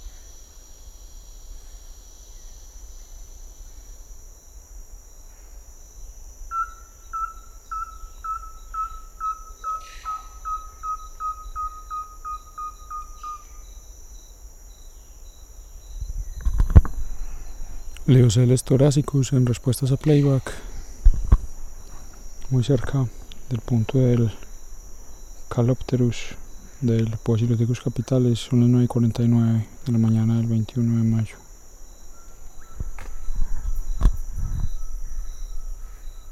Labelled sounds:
Rusty-belted Tapaculo (Liosceles thoracicus)
- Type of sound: song